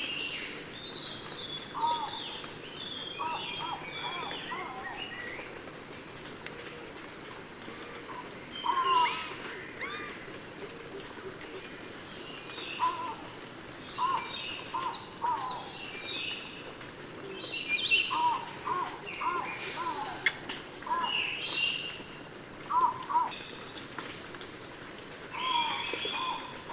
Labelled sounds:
Brown-headed Crow (Corvus fuscicapillus)
- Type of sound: call
- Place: Jalan Korea, near Nimbokrang Village, Papua, New Guinea, Indonesia
- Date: 2009-07-14